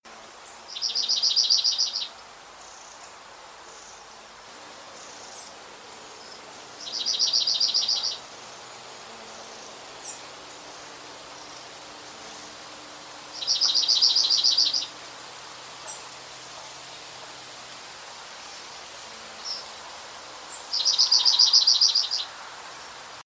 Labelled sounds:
Cirl Bunting (Emberiza cirlus)
- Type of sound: song
- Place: Tréméven, Côtes-d'Armor, Bretagne, France
- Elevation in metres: 60
- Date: 2020-10-12 14:30